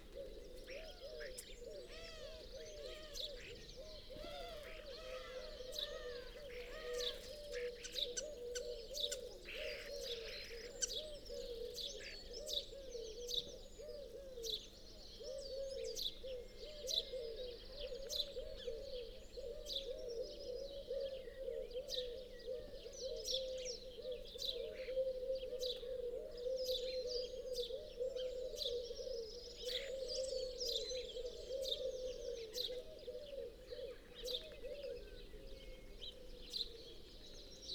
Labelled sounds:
Common Starling (Sturnus vulgaris)
- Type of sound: call